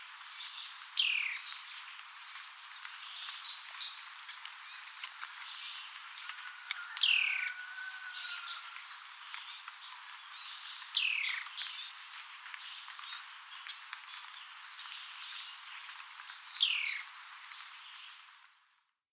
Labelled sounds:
Spot-backed Antshrike (Hypoedaleus guttatus)
- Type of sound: call
- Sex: male
- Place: Fazenda Angelim, Ubatuba SP, Brazil
- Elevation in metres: 60
- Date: 2015-12-08 08:20
- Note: same ind. as XC294221